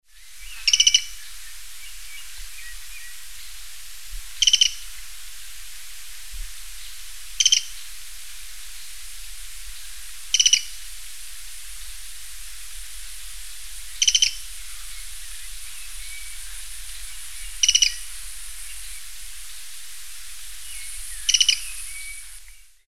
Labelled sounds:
Drab-breasted Bamboo Tyrant (Hemitriccus diops)
- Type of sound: song
- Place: PP Cruce Caballero, Misiones, Argentina
- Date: 1989-12-14